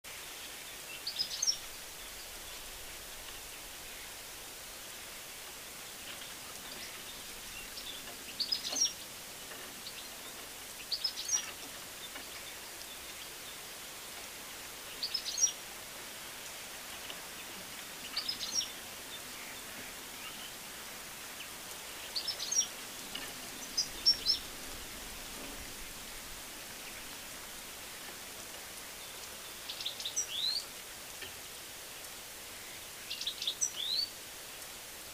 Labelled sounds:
European Goldfinch (Carduelis carduelis)
- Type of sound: call
- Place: arroyo algarbe, hinojos, huelva, andalucía, Spain
- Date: 2016-02-17